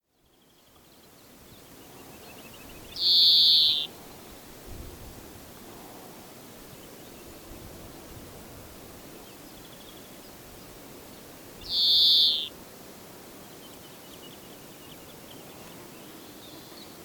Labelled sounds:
European Greenfinch (Chloris chloris)
- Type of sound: call
- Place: Montagna dei Fiori, AP, Italy
- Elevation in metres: 1100
- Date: 2017-04-01 12:30
- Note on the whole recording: Calling from a cypress, on the edge of a meadow